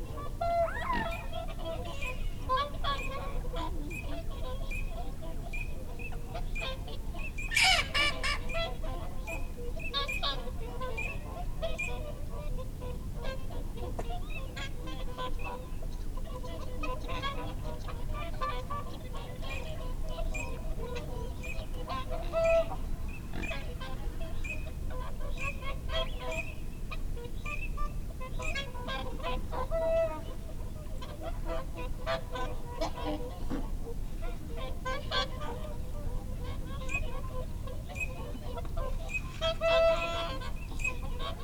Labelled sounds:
Whooper Swan (Cygnus cygnus)